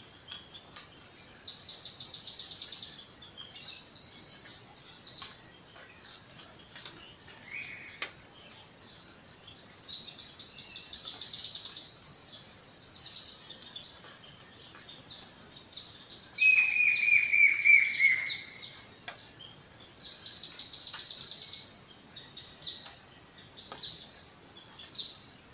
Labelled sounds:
Dot-winged Antwren (Microrhopias quixensis)
- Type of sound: song